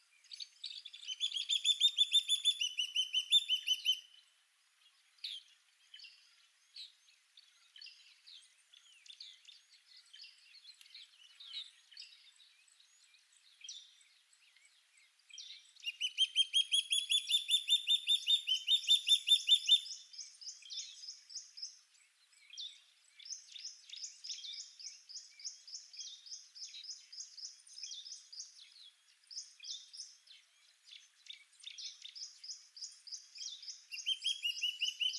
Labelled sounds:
Gabar Goshawk (Micronisus gabar)
- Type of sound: call
- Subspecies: niger
- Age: juvenile
- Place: Gashiga, Garoua, North, Cameroon
- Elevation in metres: 240
- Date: 2017-06-11 12:00
- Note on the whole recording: Begging call?